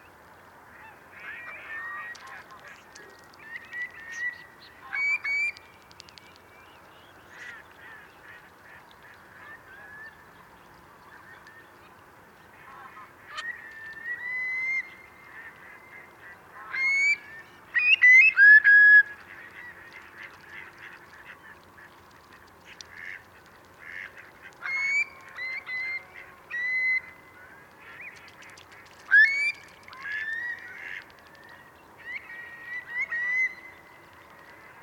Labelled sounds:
Eurasian Curlew (Numenius arquata)
- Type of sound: call